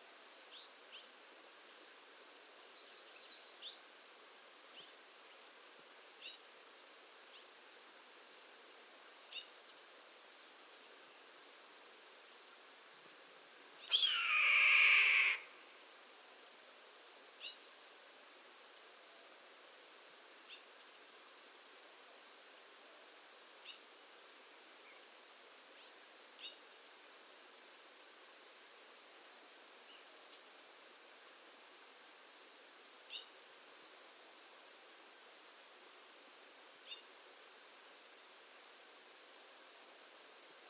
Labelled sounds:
Red-tailed Hawk (Buteo jamaicensis)
- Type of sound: call